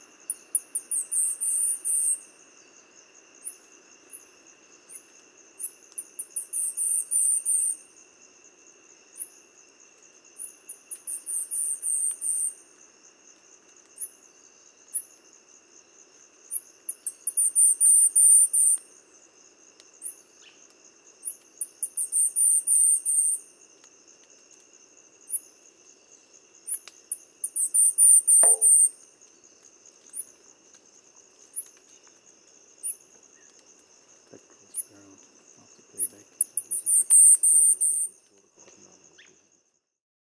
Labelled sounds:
Pectoral Sparrow (Arremon taciturnus)
- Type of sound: song